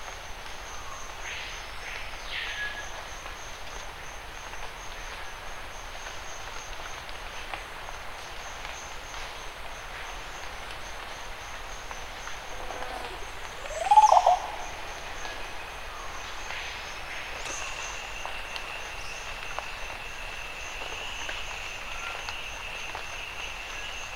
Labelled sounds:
Green Oropendola (Psarocolius viridis)
- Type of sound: song